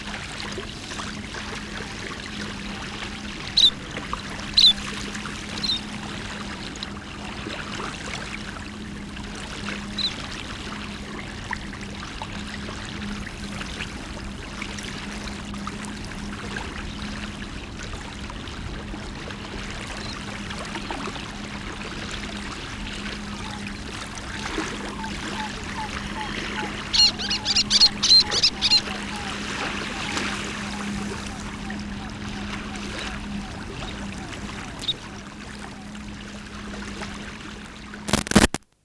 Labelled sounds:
Least Tern (Sternula antillarum)
- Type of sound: flight call
- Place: Chatham, Barnstable County, Massachusetts, United States
- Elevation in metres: 0
- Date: 2001-08-16
- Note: Least tern calls ... not filtered ... parabolic ... downloaded in mono